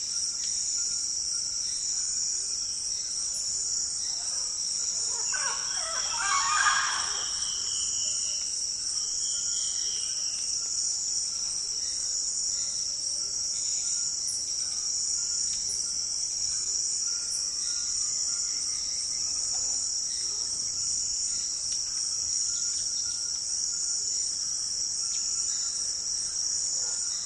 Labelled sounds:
Southern Mealy Amazon (Amazona farinosa)